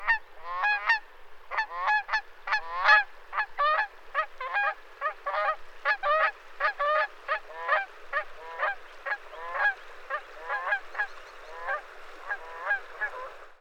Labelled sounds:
Canada Goose (Branta canadensis)
- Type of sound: flight call
- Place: Buffalo Fork, Bridger-Teton NF, Wyoming, United States
- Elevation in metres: 2114
- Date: 2008-06-07 09:00